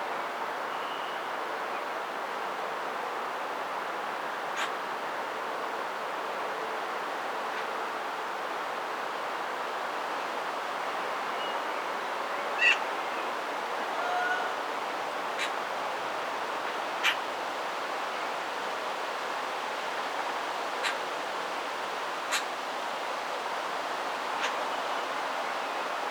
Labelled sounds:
Eurasian Magpie (Pica pica)
- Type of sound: call